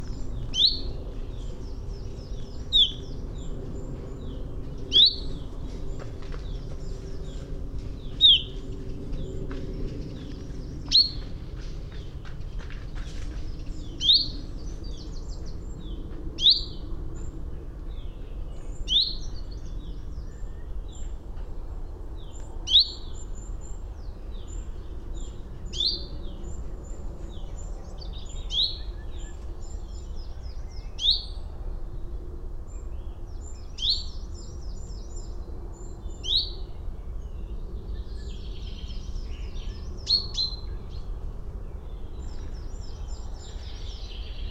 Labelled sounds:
Common Chaffinch (Fringilla coelebs)
- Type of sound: call
- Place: Ireland (near Cobh), Cork, County Cork, Ireland
- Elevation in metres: 30
- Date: 2021-03-04 08:00